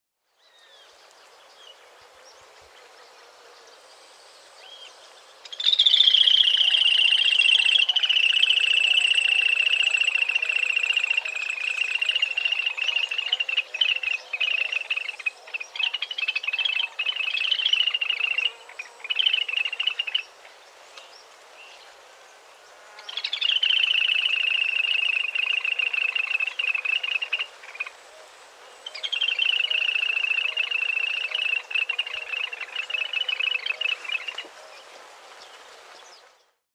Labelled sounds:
Russet-crowned Crake (Rufirallus viridis)
- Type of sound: song
- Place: Morro de Calzada, San Martín, Peru
- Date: 2008-01-01 12:00
- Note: ID certainty 100%. (Archiv. tape 524 side A track 133 seq. A)